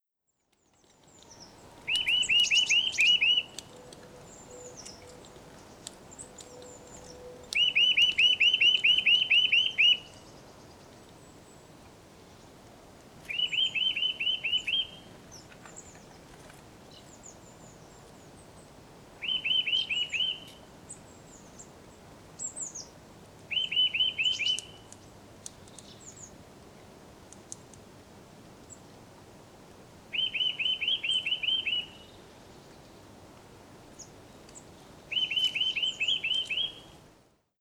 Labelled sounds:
Eurasian Nuthatch (Sitta europaea)
- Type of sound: song
- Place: Baggböle, Umeå, Västerbottens län, Sweden
- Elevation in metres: 10
- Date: 2021-02-07 09:00